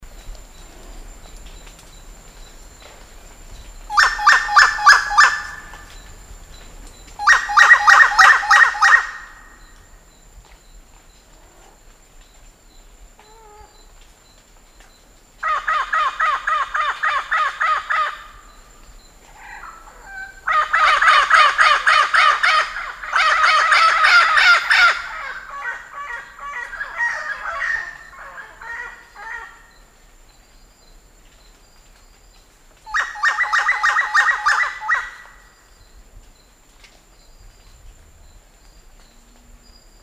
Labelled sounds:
Red-browed Amazon (Amazona rhodocorytha)
- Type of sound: song
- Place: Horto Marcanair, Jandaíra, Bahia., Brazil
- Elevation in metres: 100
- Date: 2009-08-22